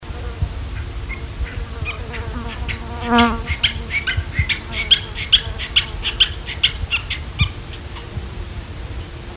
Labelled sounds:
White-fronted Woodpecker (Melanerpes cactorum)
- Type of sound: call
- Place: Tucumán: Quilmes road, Argentina
- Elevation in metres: 1770
- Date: 2007-04-25 13:40
- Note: Arid scrub with cacti and Prosopis trees on sandy soil